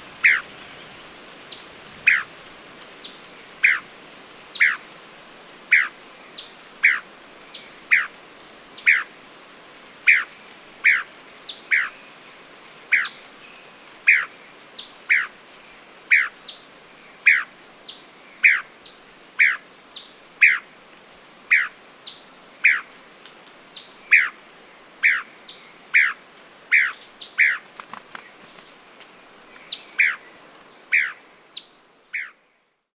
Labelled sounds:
Olivaceous Elaenia (Elaenia mesoleuca)
- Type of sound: chamado